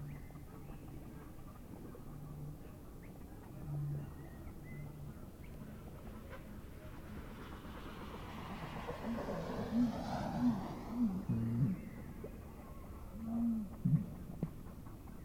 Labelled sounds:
Eurasian Bittern (Botaurus stellaris)
- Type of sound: song